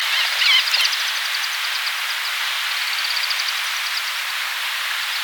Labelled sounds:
Eleonora's Falcon (Falco eleonorae)
- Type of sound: begging call, call, flight call
- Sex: female, male
- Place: Episkopi cliffs (Kensington cliffs), Limasol, Cyprus
- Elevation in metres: 120
- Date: 2016-07-25 20:08
- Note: high-pitched trilling begging calls (?) of birds (females?) presumably sitting in the colony, calls given by bird flying above the breeding colony in beginning of recording